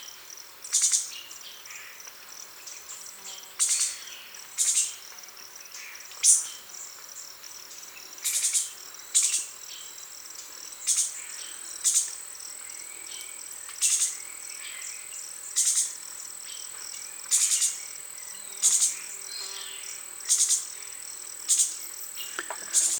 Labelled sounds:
Star-throated Antwren (Rhopias gularis)
- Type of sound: call